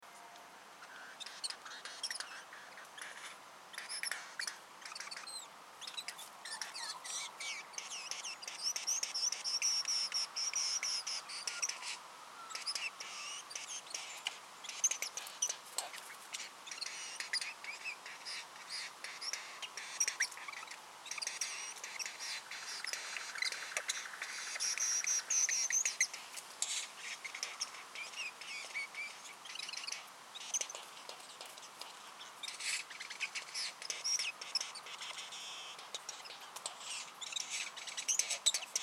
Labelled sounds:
Regent Bowerbird (Sericulus chrysocephalus)
- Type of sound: courtship at bower with female
- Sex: male
- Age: juvenile
- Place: Lynwood, Ballina Shire, New South Wales, Australia
- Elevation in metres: 170
- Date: 2022-10-14 08:30
- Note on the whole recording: microphones placed on vines 40cm from bower, subadult male tending bower , decorating with macadamia nut shells and leaves and courting with adult female in attendance